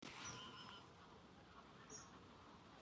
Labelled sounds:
Common Kingfisher (Alcedo atthis)
- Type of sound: call
- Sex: male
- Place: Uppsala, Uppsala, Uppsala län, Sweden
- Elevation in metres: 0
- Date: 2021-09-22 13:22
- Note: In low foliage by a river. The river is surrounded by fields, meadows and some deciduous trees